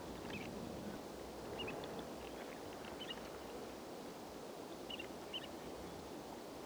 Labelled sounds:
Spotted Redshank (Tringa erythropus)
- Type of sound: nocturnal flight call
- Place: Ögiy, Ulziit, Arkhangai, Mongolia
- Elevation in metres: 1300
- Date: 2022-09-09 06:00